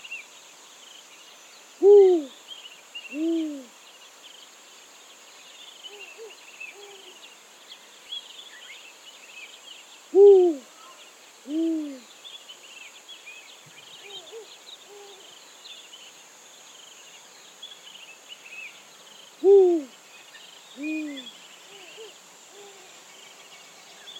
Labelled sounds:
Spotted Eagle-Owl (Bubo africanus)
- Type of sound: call
- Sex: female, male
- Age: adult
- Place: City of Matlosana, Southern DC, North West, South Africa
- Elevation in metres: 1400
- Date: 2020-02-08 05:00
- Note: Birds calling from telephone poles